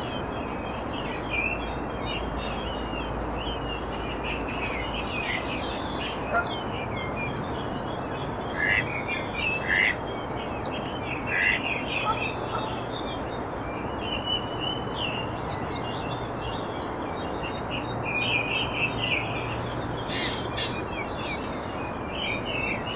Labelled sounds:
Canada Goose (Branta canadensis)
- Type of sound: call